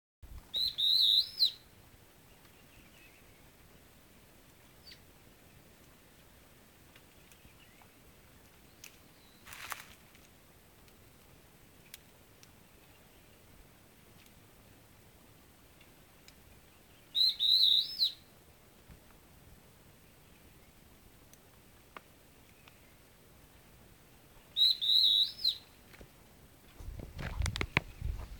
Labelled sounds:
Stripe-backed Antbird (Myrmorchilus strigilatus)
- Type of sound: song
- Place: riacho da Onça-Pão de Açúcar-Alagoas-Brasil, Brazil
- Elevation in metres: 300
- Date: 2012-04-05 8:40
- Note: dois individuos cantavam